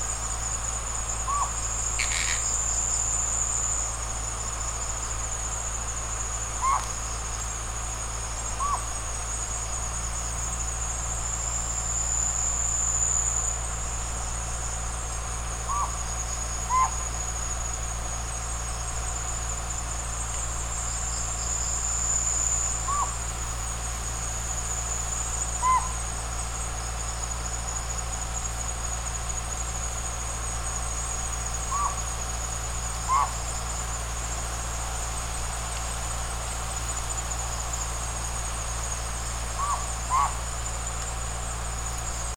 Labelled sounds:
Mantanani Scops Owl (Otus mantananensis)
- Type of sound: song